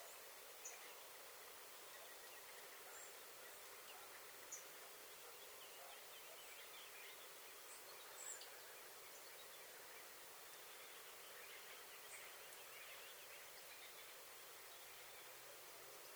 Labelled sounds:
Masked Yellowthroat (Geothlypis aequinoctialis)
- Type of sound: song